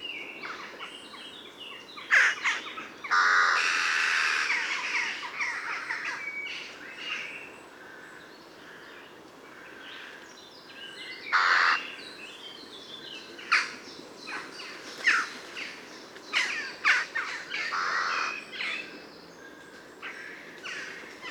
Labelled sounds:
Western Jackdaw (Coloeus monedula)
- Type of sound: call